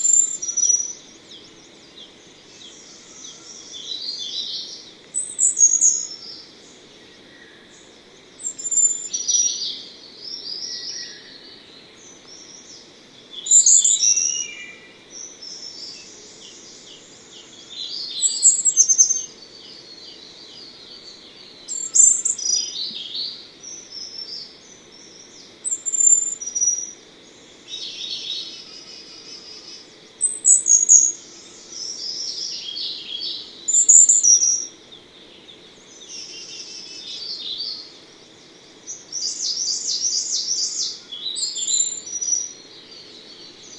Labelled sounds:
Snowy-browed Flycatcher (Ficedula hyperythra)
- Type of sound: song